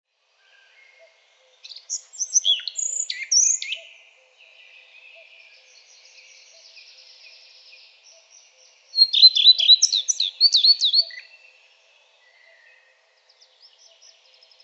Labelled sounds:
Common Redstart (Phoenicurus phoenicurus)
- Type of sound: song
- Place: Võru vald, Võrumaa, Estonia
- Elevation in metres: 90
- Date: 2018-05-29 05:36
- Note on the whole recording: Recorded from webcam Capercaillie (Metsis), Võru vald, Võrumaa, Estonia